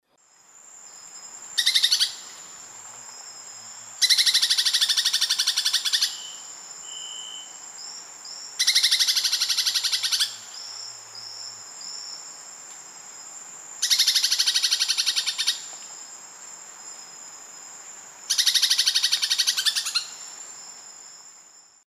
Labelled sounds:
Zeledon's Antbird (Percnostola zeledoni)
- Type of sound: alarm call
- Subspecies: berlepschi
- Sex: male
- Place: Esmeraldas: Corriente Grande, Río Guaduero, Ecuador
- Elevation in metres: 350
- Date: 2001-04-28